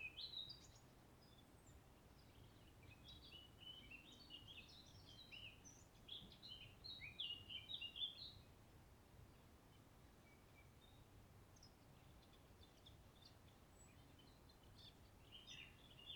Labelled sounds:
Common Chiffchaff (Phylloscopus collybita)